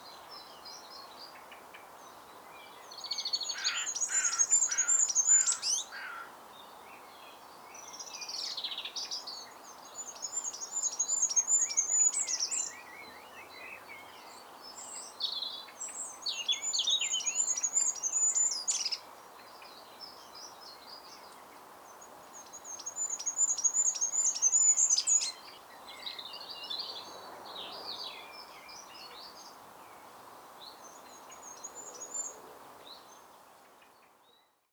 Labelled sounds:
Goldcrest (Regulus regulus)
- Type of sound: song